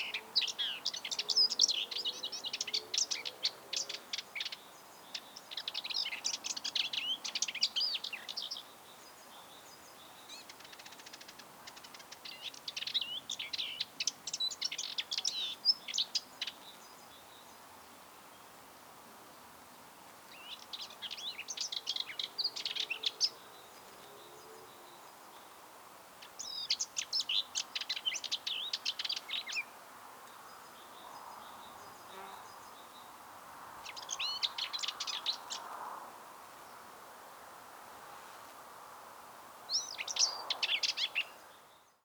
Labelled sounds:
Subalpine Warbler (Sylvia cantillans)
- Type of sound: song